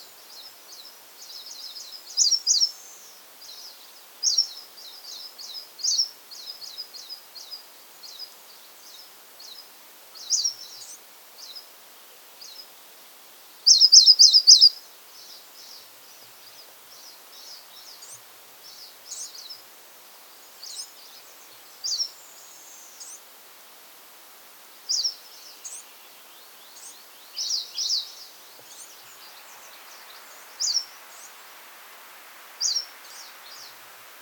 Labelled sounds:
Hume's Leaf Warbler (Phylloscopus humei)
- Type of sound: call